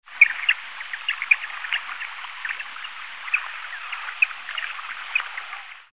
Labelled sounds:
Silvery Grebe (Podiceps occipitalis)
- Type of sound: song
- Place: Laguna Leleque, Chubut, Argentina